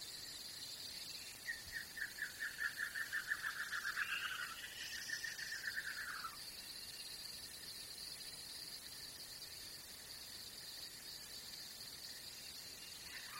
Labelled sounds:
Scarlet-rumped Trogon (Harpactes duvaucelii)
- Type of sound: song
- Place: Way Kambas NP, Lampung, Sumatra, Indonesia
- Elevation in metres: 30
- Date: 2015-03-08 08:30